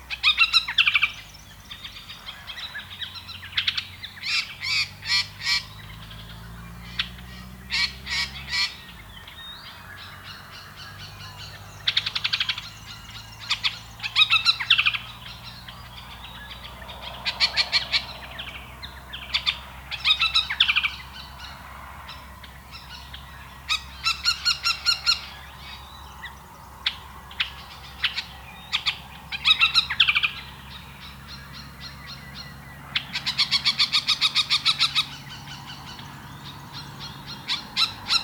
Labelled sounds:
Purple-gaped Honeyeater (Lichenostomus cratitius)